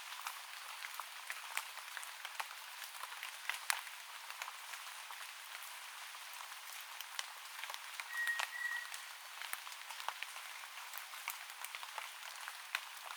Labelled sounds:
Rufous-breasted Antthrush (Formicarius rufipectus)
- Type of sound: song